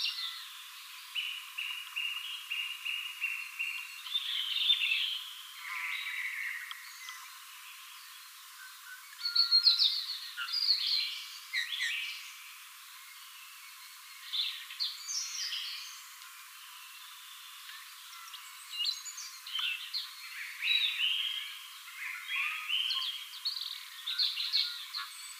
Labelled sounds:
Eurasian Bullfinch (Pyrrhula pyrrhula)
- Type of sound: song